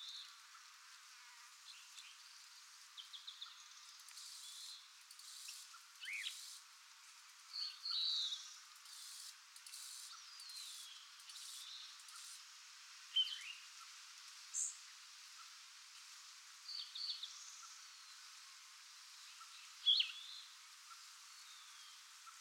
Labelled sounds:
Plumbeous Vireo (Vireo plumbeus)
- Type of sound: call